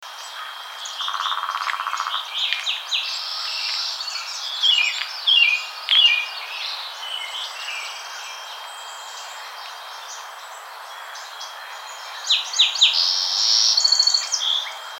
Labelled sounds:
Downy Woodpecker (Dryobates pubescens)
- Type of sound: drumming
- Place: Whitaker Ponds Nature Park, Portland, Multnomah County, Oregon, United States
- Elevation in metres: 0
- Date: 2019-04-21 14:58